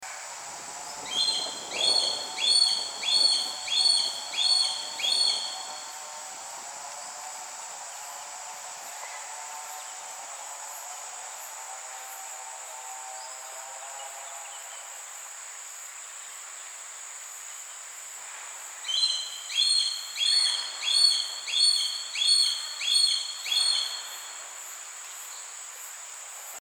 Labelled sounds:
Variable Goshawk (Accipiter hiogaster)
- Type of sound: call
- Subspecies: griseogularis
- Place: north of Weda Resort, Central Halmahera, North Maluku (approx location), Indonesia
- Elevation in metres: 120
- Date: 2017-08-16 15:23